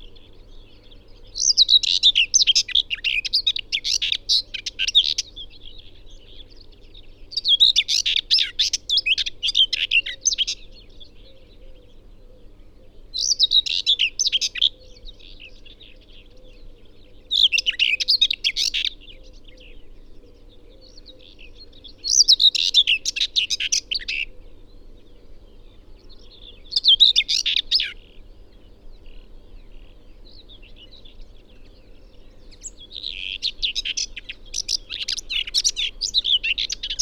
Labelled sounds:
Common Whitethroat (Curruca communis)
- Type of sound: song